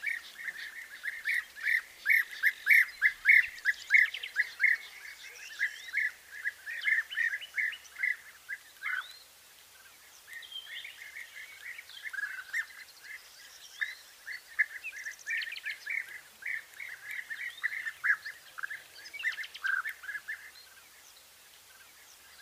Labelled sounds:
European Bee-eater (Merops apiaster)